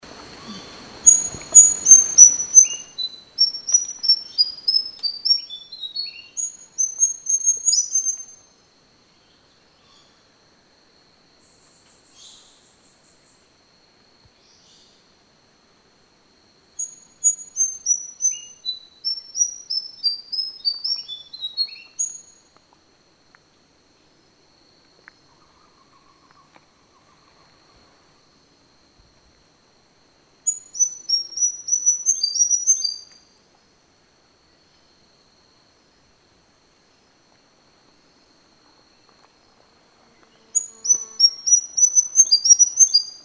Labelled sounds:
Rufous Fantail (Rhipidura rufifrons)
- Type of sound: song
- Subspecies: torrida
- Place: Nickel Mine Road, Weda Tengah, Kabupaten Halmahera Tengah, Maluku Utara, Indonesia
- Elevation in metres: 1000
- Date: 2016-10-11 07:30